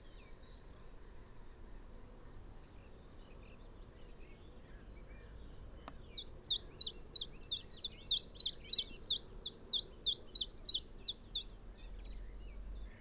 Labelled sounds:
Common Chiffchaff (Phylloscopus collybita)
- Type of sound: song